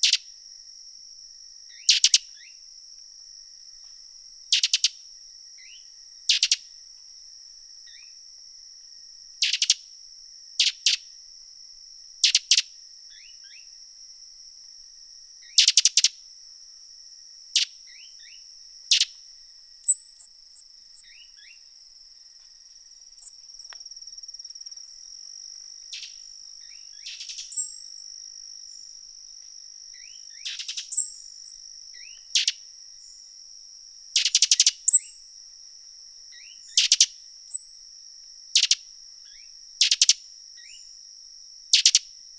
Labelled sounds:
Fulvous-crested Tanager (Tachyphonus surinamus)
- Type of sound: call